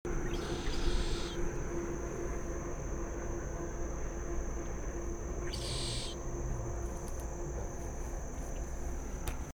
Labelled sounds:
Red-shouldered Blackbird (Agelaius assimilis)
- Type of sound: alarm call
- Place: Jaguey Grande, Matanzas, Cuba
- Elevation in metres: 10
- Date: 2013-03-13 10:00
- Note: A few of this species were in tall grass in a roadside swamp together with Tawny-shouldered Blackbirds. The recording had to be made with the microphones of the LS3 Olympus rather than an attached shotgun, so background noise of the busy road is apparent